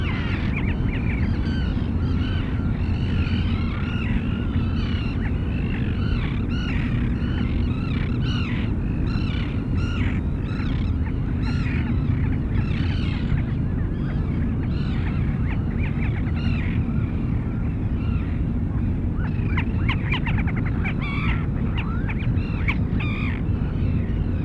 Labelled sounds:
Semipalmated Plover (Charadrius semipalmatus)
- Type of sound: call
- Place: Chatham, Barnstable County, Massachusetts, United States
- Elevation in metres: 0
- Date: 2001-08-08
- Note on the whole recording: Semipalmated calls ... not filtered ... parabolic ... downloaded in mono ... very noisy background